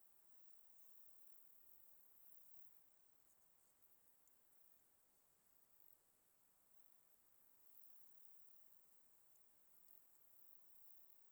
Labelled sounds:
Iberian Bush-cricket (Platycleis iberica)
- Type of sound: calling song